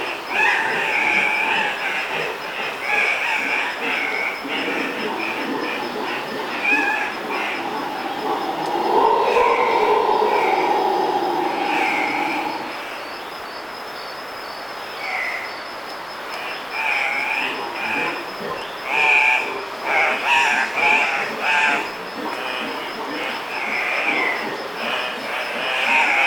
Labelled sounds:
Andean Cock-of-the-rock (Rupicola peruvianus)